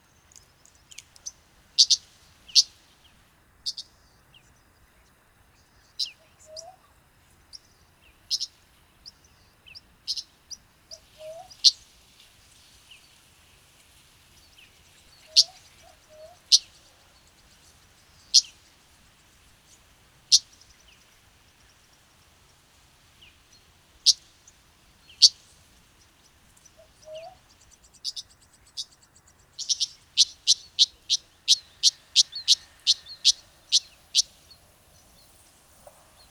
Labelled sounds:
Tawny Grassbird (Cincloramphus timoriensis)
- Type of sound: call, song
- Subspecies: alisteri
- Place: Redford Road, Barron, Queensland, Australia
- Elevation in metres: 10
- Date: 2016-01-01 11:30
- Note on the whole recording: natural vocalization; songs from two different birds during songflight and calls from one of them after it landed, in an open tall grassy field